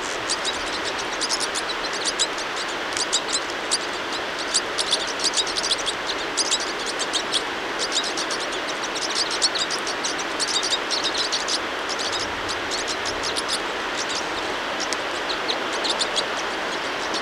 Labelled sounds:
Red Crossbill (Loxia curvirostra)
- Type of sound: call